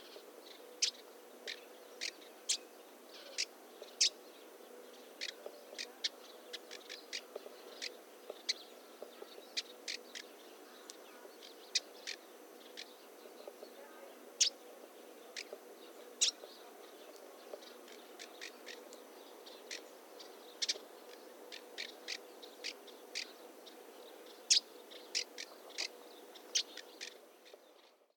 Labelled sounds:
Plain Leaf Warbler (Phylloscopus neglectus)
- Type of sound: call
- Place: Ash Sharqiyah North Governorate, Oman
- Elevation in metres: 260
- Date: 2021-11-16 07:30